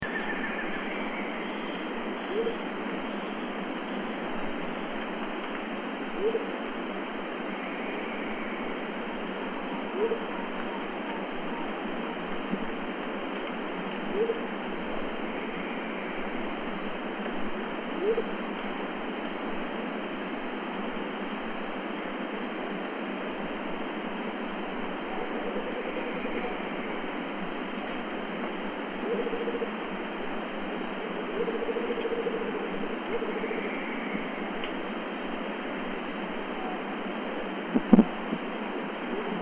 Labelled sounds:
Amazonian Motmot (Momotus momota)
- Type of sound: song
- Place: Ramal Seringal Cachoeira, Xapuri, Acre, Brazil
- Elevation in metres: 260
- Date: 2013-06-23 06:30